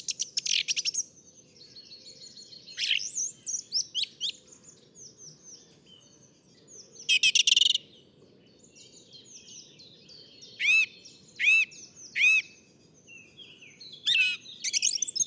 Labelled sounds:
Song Thrush (Turdus philomelos)
- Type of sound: song